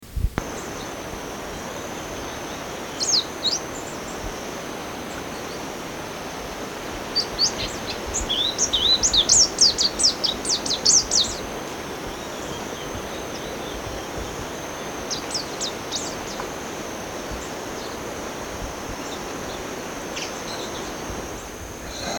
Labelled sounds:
Warbling White-eye (Zosterops japonicus)
- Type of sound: call
- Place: Mount Kitanglad, Bukidnon Province, Mindanao, Philippines
- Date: 1997-05-08